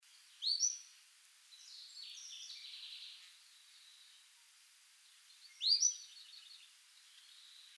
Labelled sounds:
Cordilleran Flycatcher (Empidonax occidentalis)
- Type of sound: male position notes
- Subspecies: hellmayri
- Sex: male
- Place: Crest Trail, Chiricahua Mountains, United States
- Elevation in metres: 2700
- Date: 2012-06-12 08:42
- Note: two male position notes